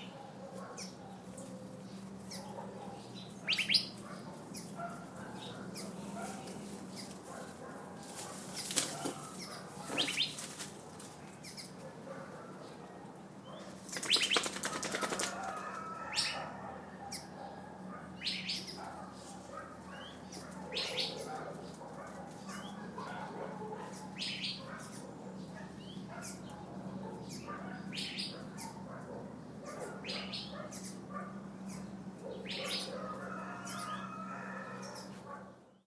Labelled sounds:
Curve-billed Thrasher (Toxostoma curvirostre)
- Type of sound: call